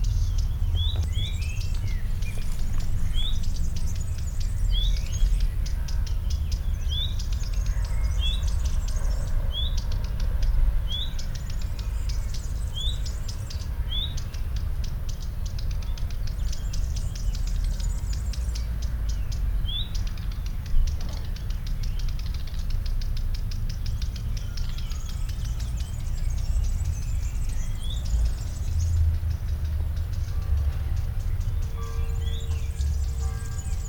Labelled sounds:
Common Redstart (Phoenicurus phoenicurus)
- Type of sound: alarm call